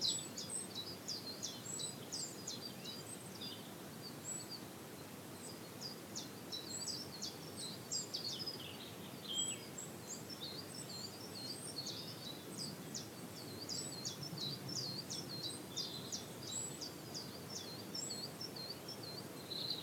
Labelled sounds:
European Robin (Erithacus rubecula)